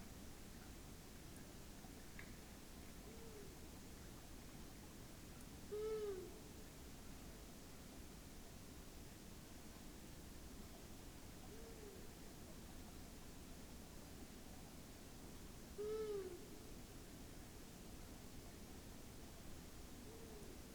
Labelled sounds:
Long-eared Owl (Asio otus)